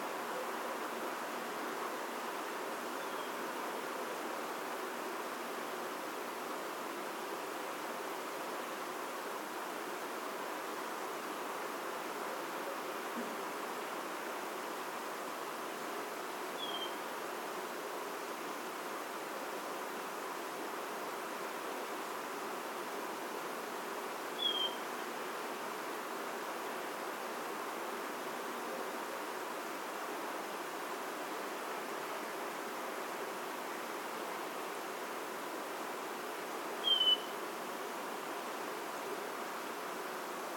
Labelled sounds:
European Golden Plover (Pluvialis apricaria)
- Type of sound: nocturnal flight call
- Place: Motta Visconti, Metropolitan City of Milan, Lombardy, Italy
- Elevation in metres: 70
- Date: 2020-03-17 22:30
- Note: During Night migration monitoring along river Ticino